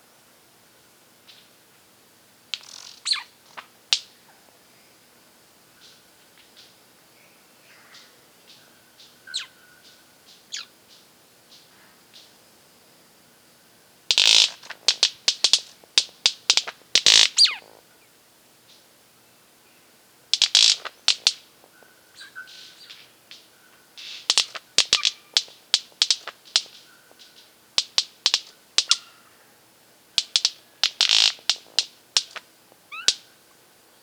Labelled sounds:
White-bearded Manakin (Manacus manacus)
- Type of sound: call, machanical sounds
- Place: Rio Preto, Itanhaém, São Paulo, Brazil
- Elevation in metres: 10
- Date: 1994-08-27 14:30